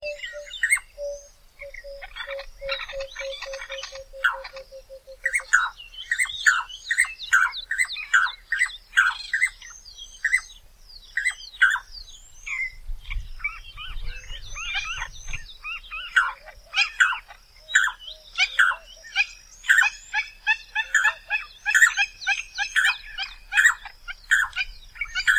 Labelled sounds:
Jacobin Cuckoo (Clamator jacobinus)
- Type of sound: call
- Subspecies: serratus
- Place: Kruger National Park (near Kruger Park), Ehlanzeni, Mpumalanga, South Africa
- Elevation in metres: 280
- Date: 2015-02-11 11:30
- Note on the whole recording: Interaction between 3 birds